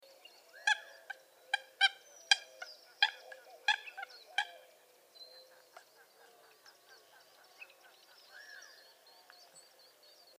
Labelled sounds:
American Coot (Fulica americana)
- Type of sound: call
- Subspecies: americana
- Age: adult
- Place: Zona de Restauración Laguna Grande, Baja California, Mexico
- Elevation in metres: 10
- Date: 2021-05-15 06:26
- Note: on slough in river bed